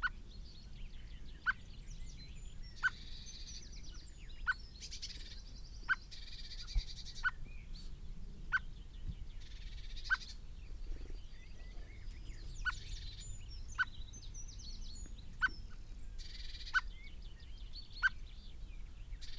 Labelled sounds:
Common Blackbird (Turdus merula)
- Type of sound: call